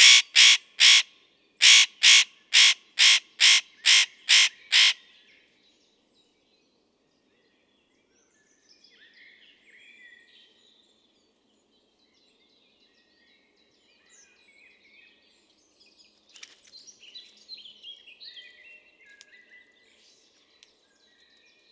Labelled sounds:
Spotted Nutcracker (Nucifraga caryocatactes)
- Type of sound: call